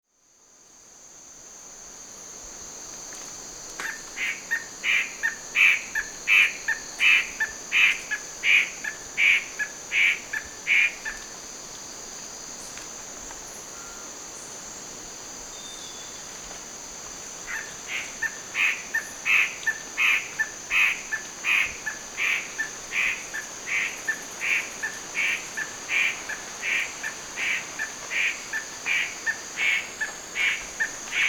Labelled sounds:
Grey Antbird (Cercomacra cinerascens)
- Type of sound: song
- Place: mont Itoupé, French Guiana
- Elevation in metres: 650
- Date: 2010-10-02